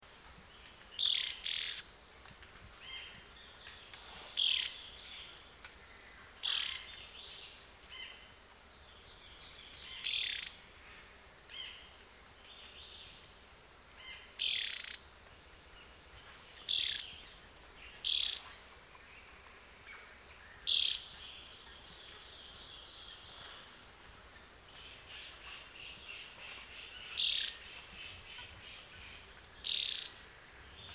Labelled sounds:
Plain-throated Antwren (Isleria hauxwelli)
- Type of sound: call
- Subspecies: suffusa
- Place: Yasuní Research Station, Parque Nacional Yasuní, Orellana, Ecuador
- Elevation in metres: 250
- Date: 2010-08-24 10:00